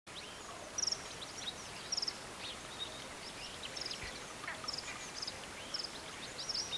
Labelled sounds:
Common Kingfisher (Alcedo atthis)
- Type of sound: flight call
- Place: cerca del real de la jara, sevilla, andalucía, Spain
- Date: 2015-06-17
- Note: Volando paralelo al curso del arroyo. El hábitat consiste en bosque de tipo mediterráneo en zona escarpada con gran cobertura de matorral y sobre todo herbáceas. En la zona hay algunos arroyos densamente rodeados de vegetación riparia